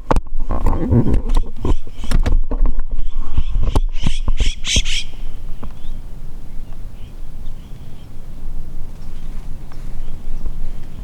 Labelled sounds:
Florida Scrub Jay (Aphelocoma coerulescens)
- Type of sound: call